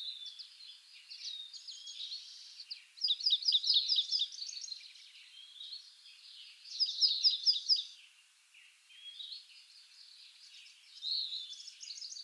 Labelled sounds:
Dark-eyed Junco (Junco hyemalis)
- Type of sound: dawn song